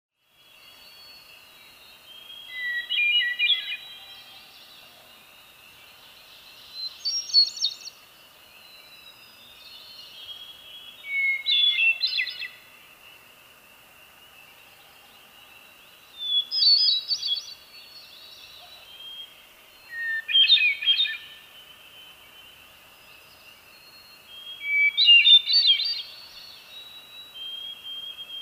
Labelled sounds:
Hermit Thrush (Catharus guttatus)
- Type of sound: song
- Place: Beltrami Island State Forest, Roseau County, Minnesota, United States
- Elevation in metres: 380
- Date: 2011-05-28 20:44